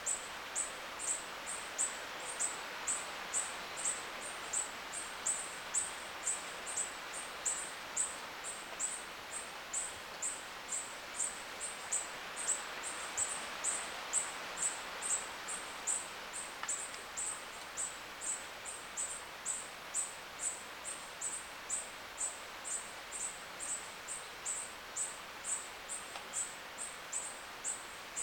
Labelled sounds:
Tawny-bellied Hermit (Phaethornis syrmatophorus)